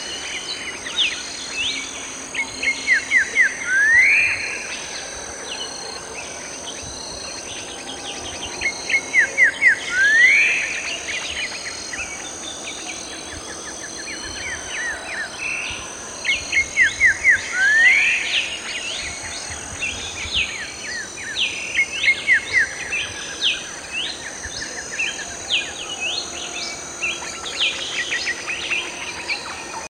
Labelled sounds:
Red-capped Cardinal (Paroaria gularis)
- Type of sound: song